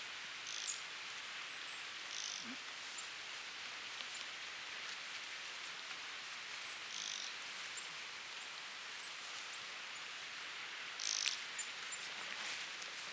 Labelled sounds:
Taiga Flycatcher (Ficedula albicilla)
- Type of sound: call
- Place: Ulaanbaatar, Khan-Uul, Ulaanbaatar, Mongolia
- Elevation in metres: 2000
- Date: 2022-08-25 12:00